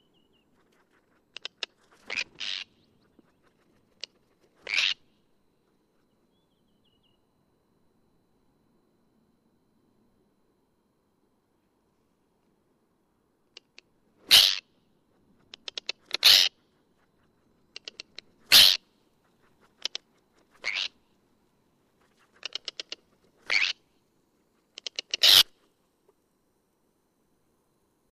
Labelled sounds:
Arctic Tern (Sterna paradisaea)
- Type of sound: alarmcalls